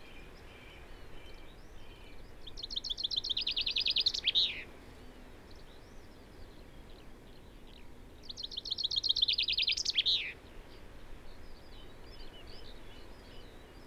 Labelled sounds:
Common Whitethroat (Curruca communis)
- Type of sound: song